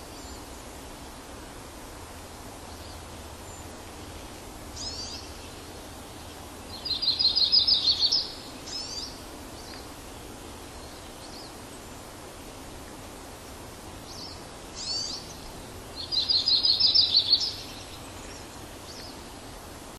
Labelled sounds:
Audubon's Warbler (Setophaga auduboni)
- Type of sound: song